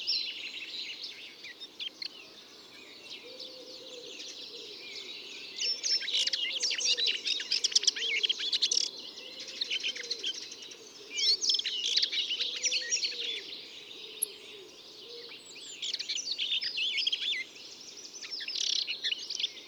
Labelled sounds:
Lesser Whitethroat (Curruca curruca)
- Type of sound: song